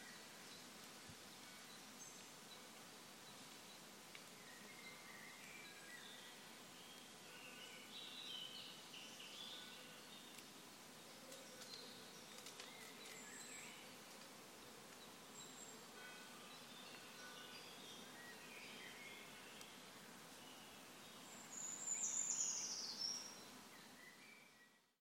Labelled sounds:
Eurasian Treecreeper (Certhia familiaris)
- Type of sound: song